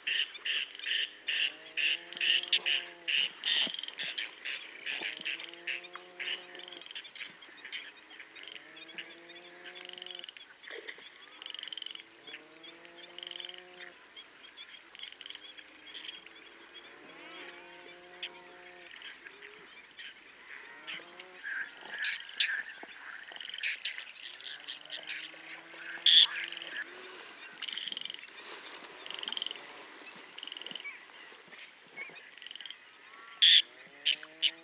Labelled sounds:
Baillon's Crake (Zapornia pusilla)
- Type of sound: song